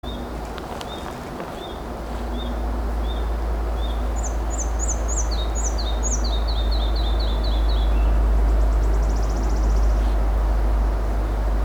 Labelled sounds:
Red-breasted Flycatcher (Ficedula parva)
- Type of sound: call, song
- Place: Zvenigovskiy rayon, Respublika Mariy El, Russian Federation
- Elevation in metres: 100
- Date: 2017-05-23 10:30